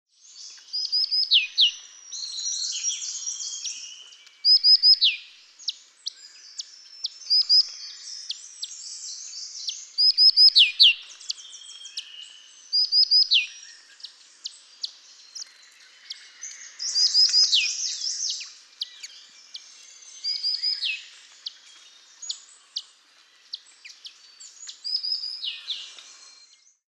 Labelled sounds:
Yellow-cheeked Tit (Machlolophus spilonotus)
- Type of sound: call
- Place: Eagle Nest, Bompu camp area, Arrunachal Pradesh, India
- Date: 2018-04-01 09:00